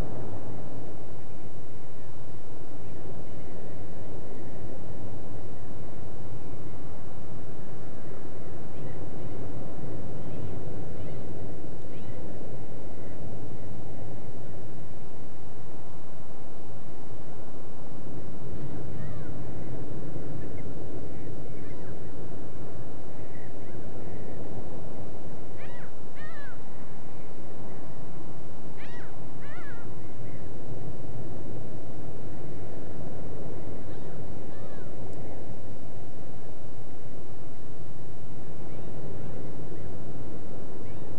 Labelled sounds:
Mediterranean Gull (Ichthyaetus melanocephalus)
- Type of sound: nocturnal flight call
- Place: Tacumshane, Wexford, County Wexford, Ireland
- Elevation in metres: 0
- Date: 2022-04-18 02:00